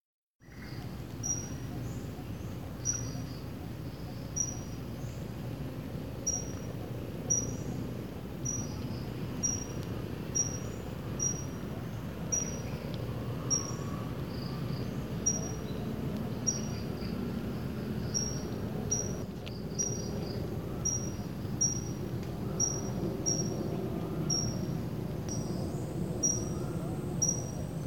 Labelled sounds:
Pale-legged Leaf Warbler (Phylloscopus tenellipes)
- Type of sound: call
- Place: Tambon Bang Kachao, Amphoe Phra Pradaeng, Chang Wat Samut Prakan, Thailand
- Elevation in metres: 0
- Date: 2018-10-21 10:00
- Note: Sri Nakhon Khean Khan Park, near Bangkok